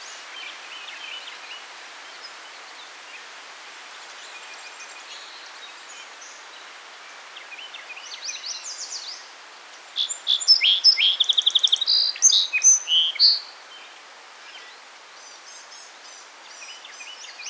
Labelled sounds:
Song Sparrow (Melospiza melodia)
- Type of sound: song